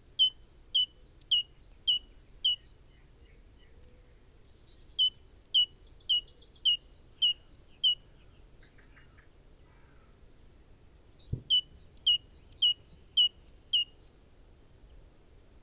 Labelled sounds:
Great Tit (Parus major)
- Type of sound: song